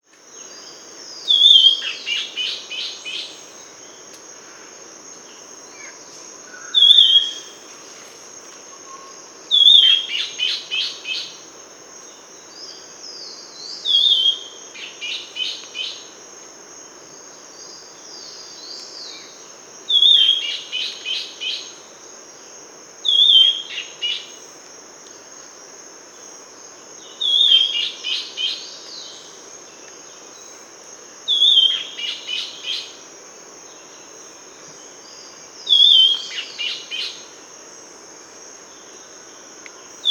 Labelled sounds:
Bornean Black-capped Babbler (Pellorneum capistratoides)
- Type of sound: call, song
- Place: Danum Valley Field Centre, Danum Valley, Sabah, Borneo, Malaysia
- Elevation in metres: 160
- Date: 2013-12-30 07:18
- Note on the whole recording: Call from a pair